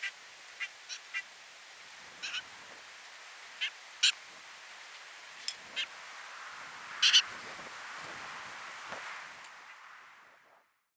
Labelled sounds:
Trumpeter Finch (Bucanetes githagineus)
- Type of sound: call